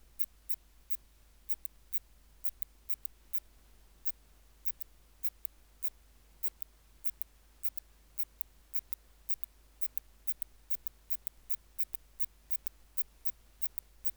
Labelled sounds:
Sickle-bearing Bush-cricket (Phaneroptera falcata)